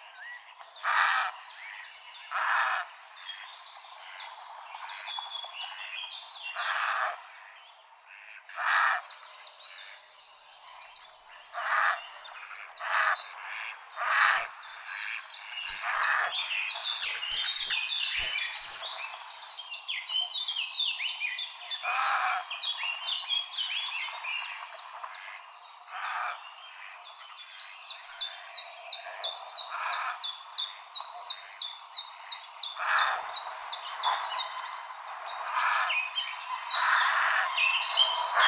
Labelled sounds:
Grey Heron (Ardea cinerea)
- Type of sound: call